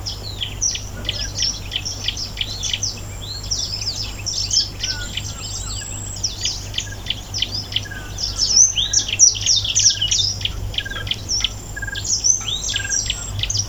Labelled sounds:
White-rumped Seedeater (Crithagra leucopygia)
- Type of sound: song